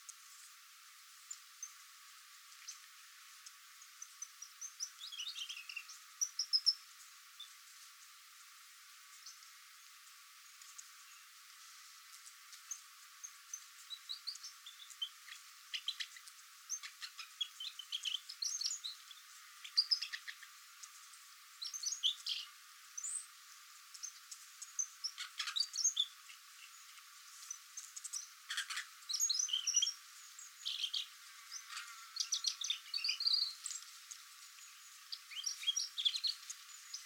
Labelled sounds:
Black-throated Sparrow (Amphispiza bilineata)
- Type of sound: call